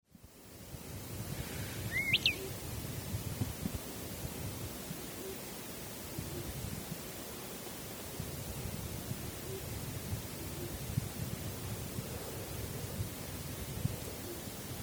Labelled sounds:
Fire-eyed Diucon (Pyrope pyrope)
- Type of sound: song
- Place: Chile Below Farellones-Curve 30, Chile
- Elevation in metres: 2180
- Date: 2007-11-01 05:30